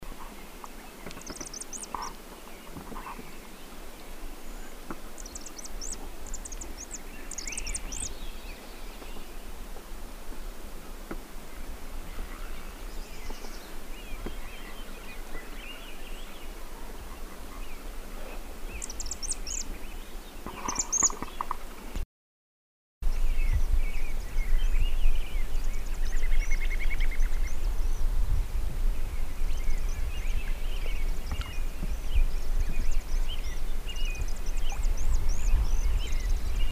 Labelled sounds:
Vaux's Swift (Chaetura vauxi)
- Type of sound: call
- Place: Lower Kennedy River, Vancouver Island, British Columbia, Canada
- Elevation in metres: 10
- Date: 2016-06-16 20:50